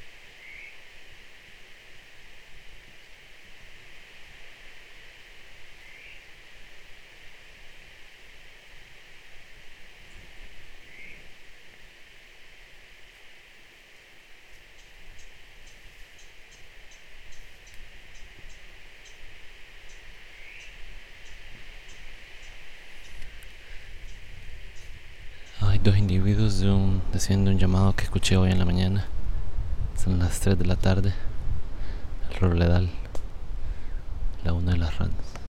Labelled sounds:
Ruddy-capped Nightingale-Thrush (Catharus frantzii)
- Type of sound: call